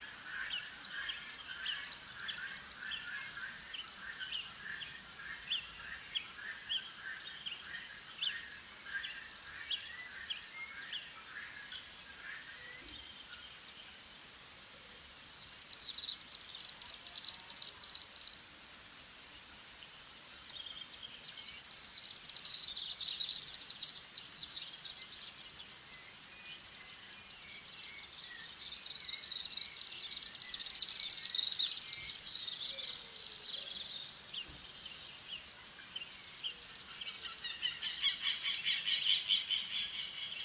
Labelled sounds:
Sick's Swift (Chaetura meridionalis)
- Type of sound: flight call
- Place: Doutor Pedrinho, Doutor Pedrinho, Santa Catarina, Brazil
- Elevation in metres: 500
- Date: 2014-12-20 17:59